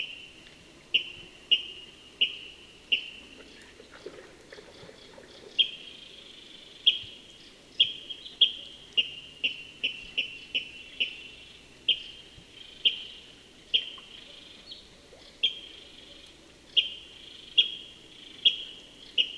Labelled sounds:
Water Rail (Rallus aquaticus)
- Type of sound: call